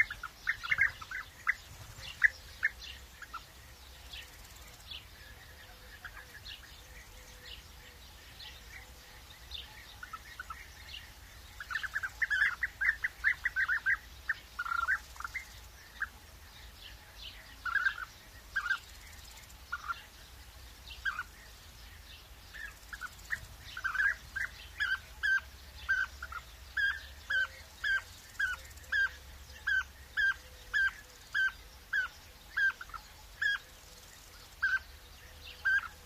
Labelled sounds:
European Bee-eater (Merops apiaster)